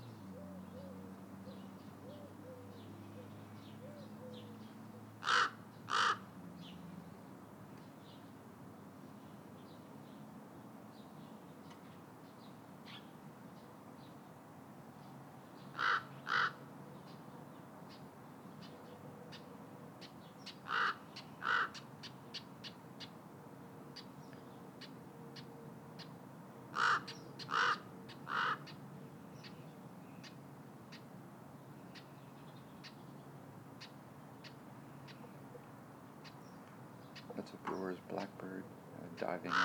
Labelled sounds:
Northern Raven (Corvus corax)